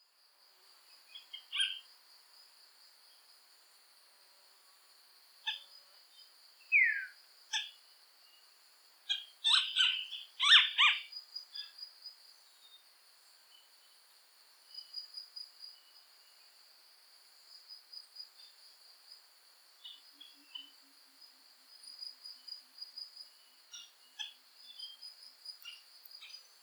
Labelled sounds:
Crested Treeswift (Hemiprocne coronata)
- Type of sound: call
- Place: Dam lake and forest SW of Sangthong, Vientiane Prefecture, Laos
- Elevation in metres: 190
- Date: 2022-03-28 10:00
- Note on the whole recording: Alarm call? Pair present in suitable habitat; calls made during short flights and while perched